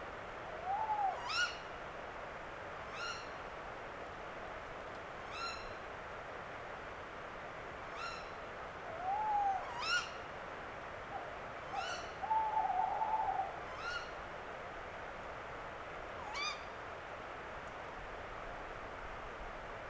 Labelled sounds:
Tawny Owl (Strix aluco)
- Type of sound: song